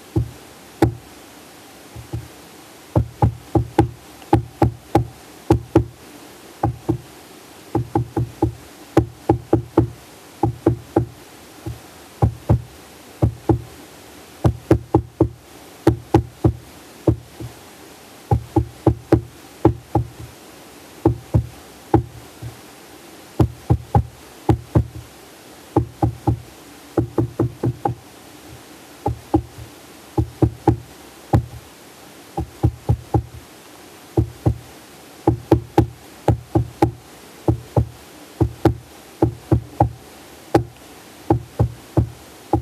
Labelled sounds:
Black Woodpecker (Dryocopus martius)
- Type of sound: drumming